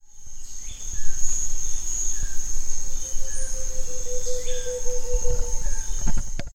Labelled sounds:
Variegated Antpitta (Grallaria varia)
- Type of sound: song
- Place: Sabalillo (behind twin lakes), Loreto, Peru
- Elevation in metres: 90
- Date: 2013-12-10 07:30